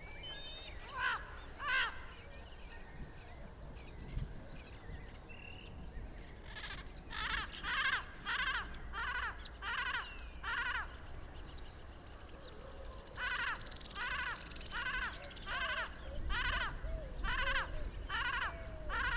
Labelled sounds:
Yellow-headed Amazon (Amazona oratrix)
- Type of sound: call